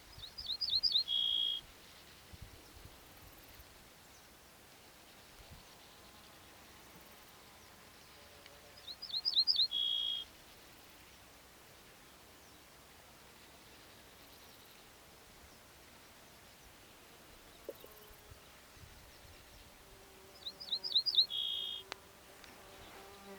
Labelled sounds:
Ortolan Bunting (Emberiza hortulana)
- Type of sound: song